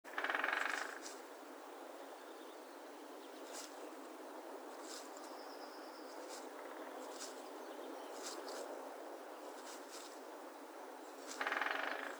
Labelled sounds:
Lesser Spotted Woodpecker (Dryobates minor)
- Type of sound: drumming
- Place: Bobingen / Schwettinger -in Bayern, Germany
- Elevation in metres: 516
- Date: 2019-02-27 06:30
- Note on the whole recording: at a little pond at the edge of farm fields to mixed forest.. --sound was trapped-- ((place : KUSApoleW-WfeldSumINatthisECK)) all birds of this timer rcording birdering task 02-2019 see here . background: traffic noise & industry